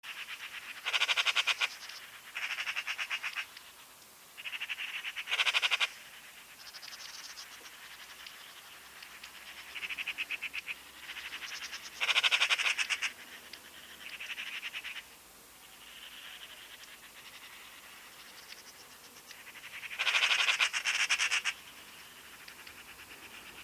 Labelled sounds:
Eurasian Magpie (Pica pica)
- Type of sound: alarm call
- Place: Alto Guadalquivir (near Villafranca de Córdoba), Córdoba, Andalucía, Spain
- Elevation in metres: 170
- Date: 2022-09-20